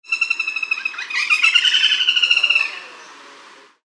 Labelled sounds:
Black-rumped Flameback (Dinopium benghalense)
- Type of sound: call
- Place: Thattekad--The Hornbill Camp, Ernakulam County, Kerala, India
- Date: 2017-04-11 13:00